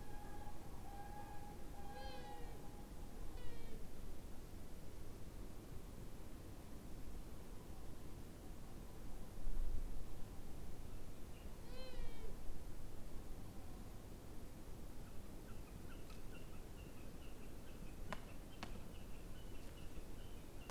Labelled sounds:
Long-eared Owl (Asio otus)